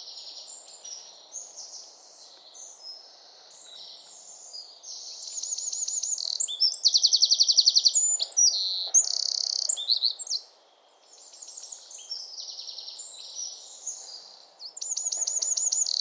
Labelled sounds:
Eurasian Wren (Troglodytes troglodytes)
- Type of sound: song